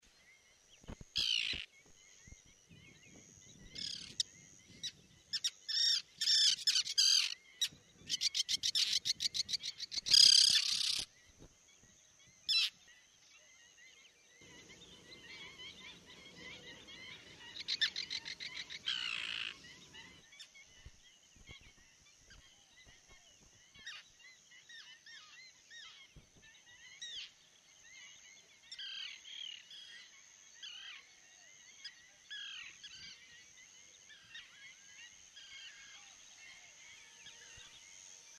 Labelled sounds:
Common Tern (Sterna hirundo)
- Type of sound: call
- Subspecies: minussensis
- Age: adult
- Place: Nanpu, Luannan, Tangshan Shi, Hebei Sheng, China
- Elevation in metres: 0
- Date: 2018-07-06 05:00
- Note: Flight calls